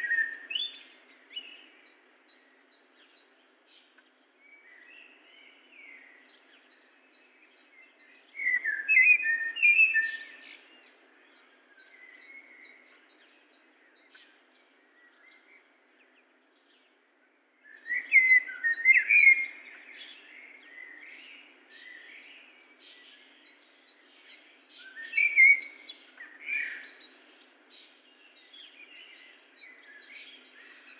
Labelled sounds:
Common Blackbird (Turdus merula)
- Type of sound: song